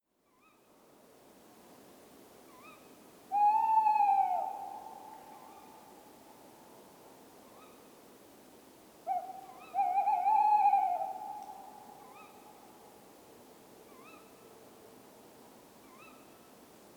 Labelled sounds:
Tawny Owl (Strix aluco)
- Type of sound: call, song
- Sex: female, male
- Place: Gmina Wyry (near Wyry), Powiat mikołowski, Śląskie, Poland
- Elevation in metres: 260
- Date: 2021-03-02 18:10